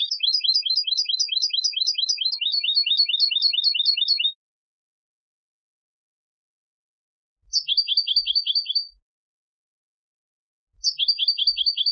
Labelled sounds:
European Goldfinch (Carduelis carduelis)
- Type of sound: song